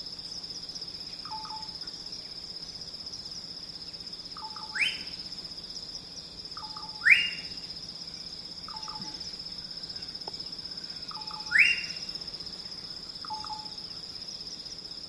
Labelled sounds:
Slate-colored Boubou (Laniarius funebris)